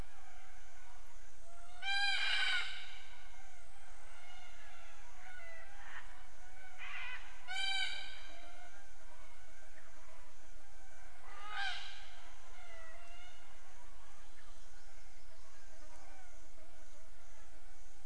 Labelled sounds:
Red-tailed Black Cockatoo (Calyptorhynchus banksii)
- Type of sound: call
- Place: K10, Kakadu, West Arnhem Shire, Northern Territory, Australia
- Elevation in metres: 40
- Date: 2018-05-02 06:50